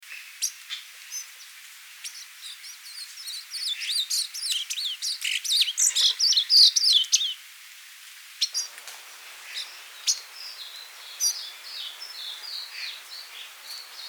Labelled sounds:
Rose-bellied Bunting (Passerina rositae)
- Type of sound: song
- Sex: male
- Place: Route 190 between San Pedro Tapanatepec and Tonalaa, Oaxaca, Mexico
- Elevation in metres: 380
- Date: 2015-03-23 12:00
- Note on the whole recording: Several males singing in a wooded gulley. Two cuts joined